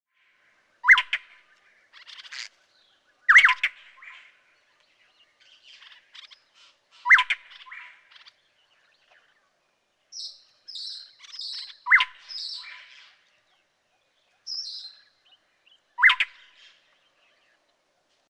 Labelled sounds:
Yellow-crowned Gonolek (Laniarius barbarus)
- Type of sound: song
- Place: Janjanbureh, Janjanbureh, Central River, Gambia
- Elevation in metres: 10
- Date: 2018-06-23 10:00